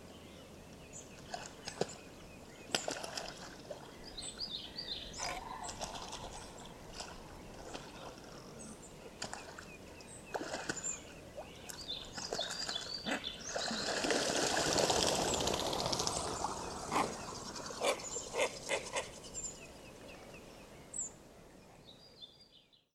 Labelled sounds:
Smew (Mergellus albellus)